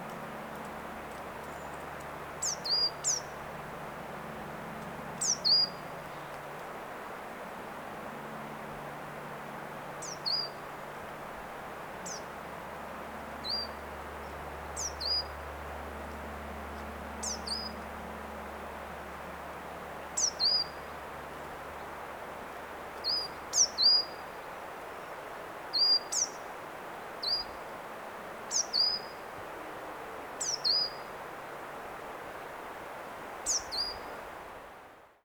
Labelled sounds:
Coal Tit (Periparus ater)
- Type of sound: call